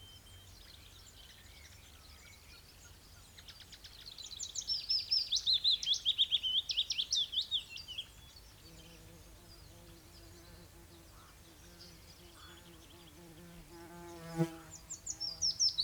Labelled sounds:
Willow Warbler (Phylloscopus trochilus)
- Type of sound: song